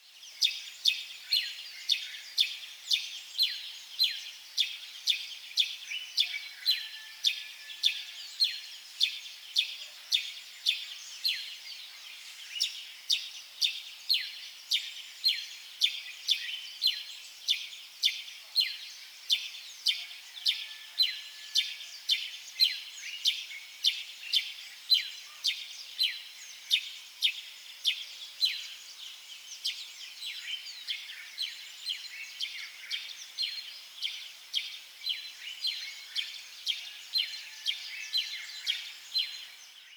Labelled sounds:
Northern Grey-headed Sparrow (Passer griseus)
- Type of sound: song
- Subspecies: griseus
- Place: Quartier Hippodrome, Yaoundé, Cameroon
- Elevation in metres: 750
- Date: 2014-08-30 06:00